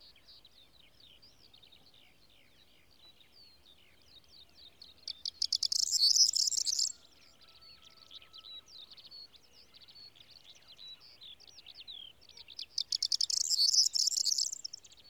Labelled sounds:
Corn Bunting (Emberiza calandra)
- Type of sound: song